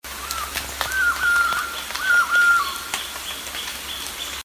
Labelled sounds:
Golden-headed Quetzal (Pharomachrus auriceps)
- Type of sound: call
- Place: Reserva Rio Blanco, Aguas de Manizales, Manizales, Colombia
- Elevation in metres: 2600
- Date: 2016-10-25 15:30
- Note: About 90ft up in a tree. I was standing between the vocalizing bird and its nest while the other bird was in the nest cavity, presumably incubating. Amplified and high pass filter with Audacity